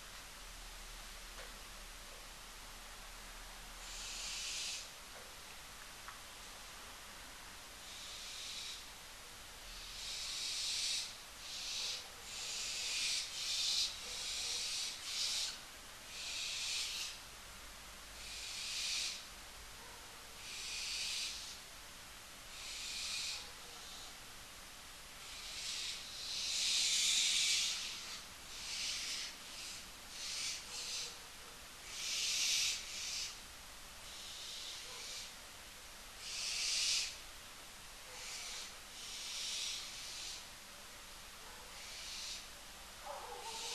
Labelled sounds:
Western Barn Owl (Tyto alba)
- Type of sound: begging call